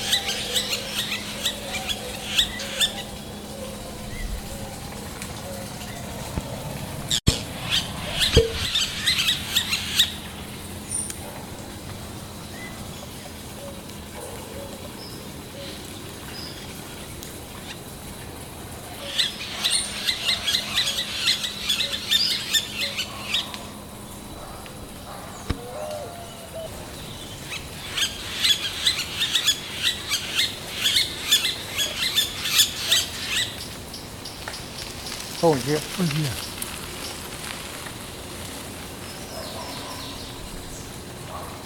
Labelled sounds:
Yellow-fronted Woodpecker (Melanerpes flavifrons)